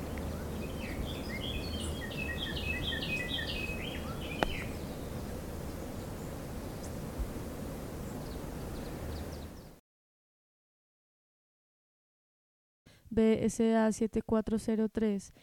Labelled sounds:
Slaty-crowned Antpitta (Grallaricula nana)